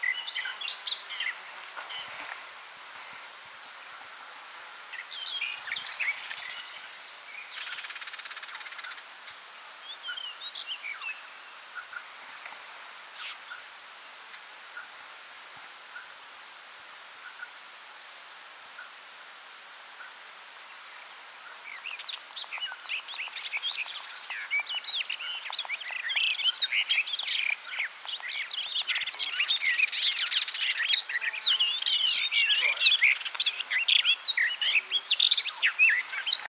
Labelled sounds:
Barred Warbler (Curruca nisoria)
- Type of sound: song